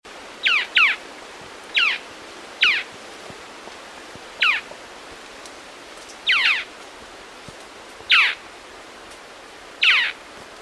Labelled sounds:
Cherrie's Antwren (Myrmotherula cherriei)
- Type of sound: call
- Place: Junglaven Lodge, Amazonas, Venezuela
- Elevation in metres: 120
- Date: 2009-03-10